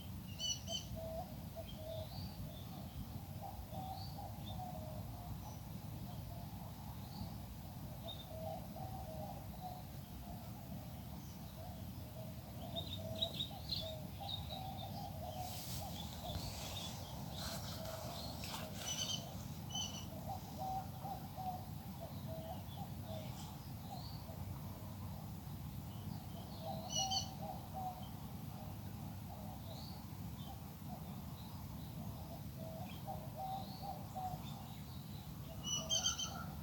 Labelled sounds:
Canary White-eye (Zosterops luteus)
- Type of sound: call
- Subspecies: luteus
- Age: adult
- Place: Nightcliff, Darwin Municipality, Northern Territory, Australia
- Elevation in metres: 10
- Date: 2022-03-12 18:41
- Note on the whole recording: possible contact calls made by a single individual in a small foraging party (4 birds, maybe 5)